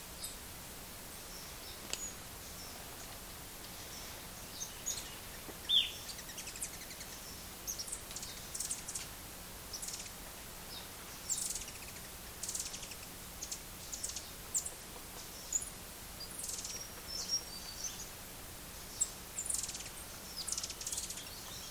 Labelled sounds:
Buff-tailed Coronet (Boissonneaua flavescens)
- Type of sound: call
- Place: Sonsón, Antioquia, Vereda San Francisco, Cerro de las Palomas, Páramo de Sonsón, Colombia
- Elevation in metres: 2800
- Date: 2010-01-06 08:30